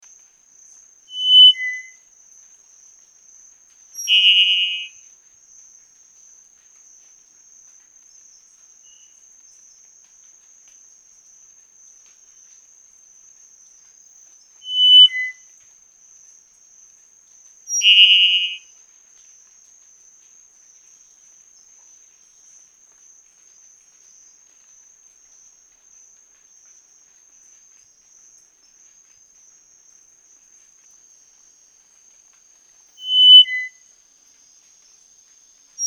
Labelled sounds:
Varied Solitaire (Myadestes coloratus)
- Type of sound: song
- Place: Cerro Pirre, northwestern slope upper camp, Darien, Panama
- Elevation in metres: 1200
- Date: 2013-03-20 16:00
- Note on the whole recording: natural vocalization; song a bird sitting in the subcanopy of somewhat stunted ridge top forest